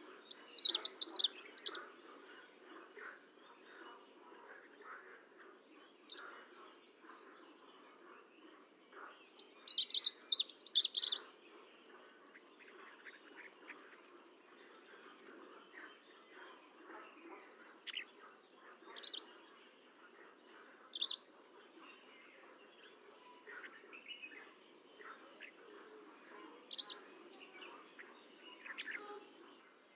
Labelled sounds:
Two-barred Warbler (Phylloscopus plumbeitarsus)